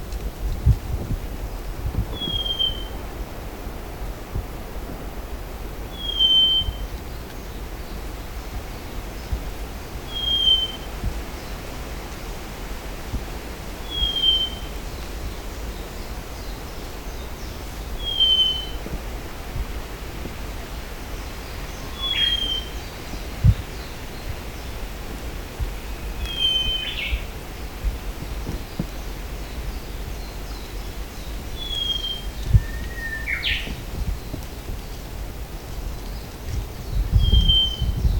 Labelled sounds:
White's Thrush (Zoothera aurea)
- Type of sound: song